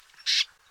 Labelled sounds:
Wilson's Snipe (Gallinago delicata)
- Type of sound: alarm call, flight call
- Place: Toluca de Lerdo, Toluca, Estado de México, Mexico
- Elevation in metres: 2700
- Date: 2020-10-29 10:00